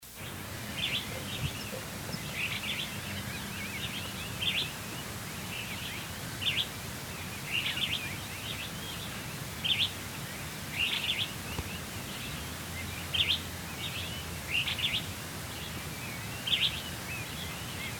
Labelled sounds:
White-crested Elaenia (Elaenia albiceps)
- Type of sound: dawn song
- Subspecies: griseigularis
- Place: Azuay: upper Yunguilla Valley, Ecuador
- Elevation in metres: 1850
- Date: 2012-03-15 05:55